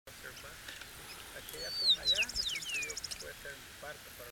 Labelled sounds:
Eastern Meadowlark (Sturnella magna)
- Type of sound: song
- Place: La Barra, Metapán, Santa Ana, El Salvador
- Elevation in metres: 420
- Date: 2016-05-16 10:30
- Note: Grabación ligeramente amplificada